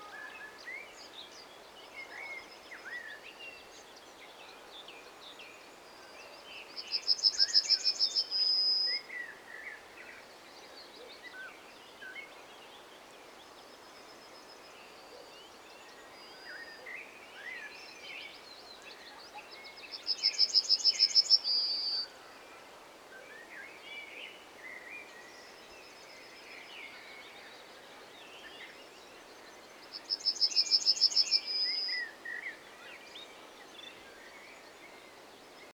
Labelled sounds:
Yellowhammer (Emberiza citrinella)
- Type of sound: song